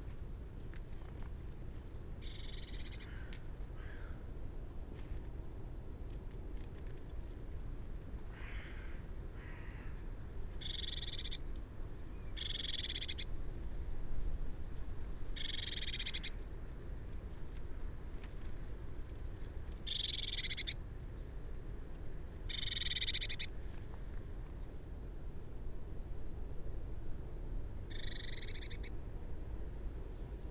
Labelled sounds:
Eurasian Blue Tit (Cyanistes caeruleus)
- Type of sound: call